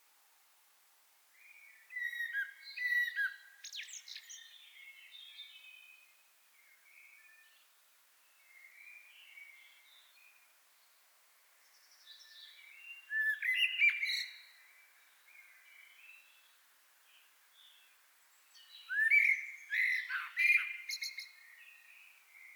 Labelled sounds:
Common Blackbird (Turdus merula)
- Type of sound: dawn song